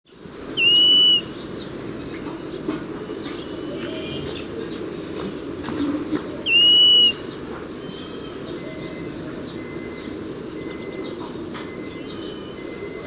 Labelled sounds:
Blue-naped Mousebird (Urocolius macrourus)
- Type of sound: call
- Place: Nouakchott, Nouakchott, Trarza, Mauritania
- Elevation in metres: 0
- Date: 1999-04-02 09:00